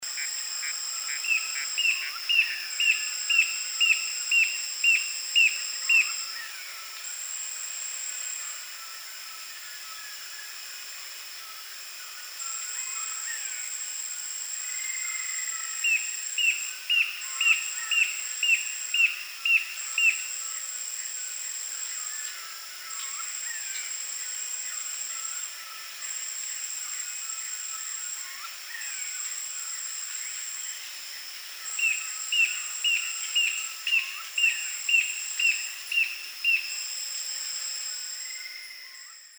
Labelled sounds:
Yellow-throated Antwren (Myrmotherula ambigua)
- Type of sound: song
- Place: São Gabriel da Cachoeira, Amazonas, Brazil
- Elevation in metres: 70
- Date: 1998-12-20 08:25
- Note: Left bank of rio Negro. Terra firme forest. Natural